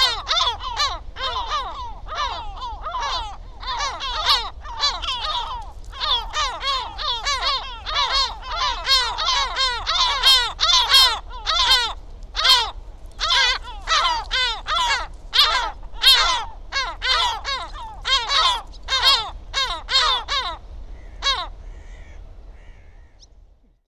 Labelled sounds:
Yellow-legged Gull (Larus michahellis)